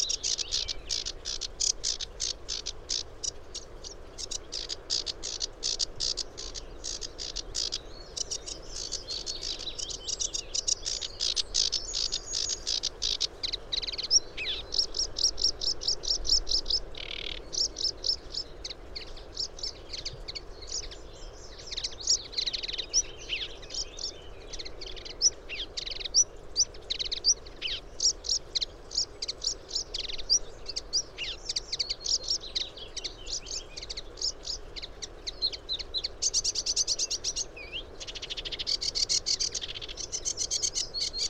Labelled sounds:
Sedge Warbler (Acrocephalus schoenobaenus)
- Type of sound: song